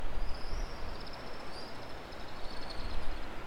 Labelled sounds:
Alpine Swift (Tachymarptis melba)
- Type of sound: call
- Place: Baix Empordà (near Begur), Girona, Catalunya, Spain
- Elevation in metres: 90
- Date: 2020-07-05 11:30